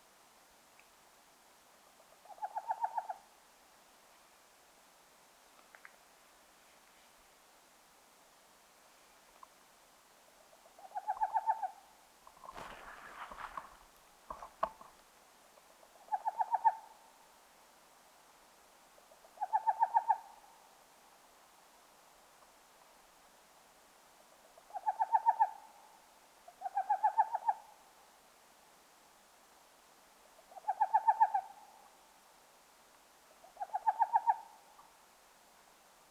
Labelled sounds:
Boreal Owl (Aegolius funereus)
- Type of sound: song